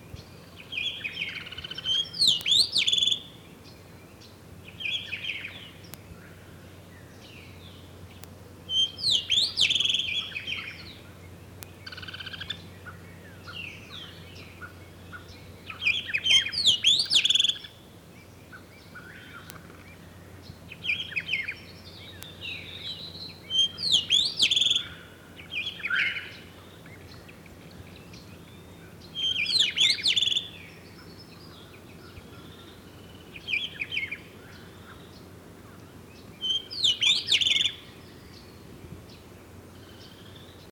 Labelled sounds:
Speckle-breasted Wren (Pheugopedius sclateri)
- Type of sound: song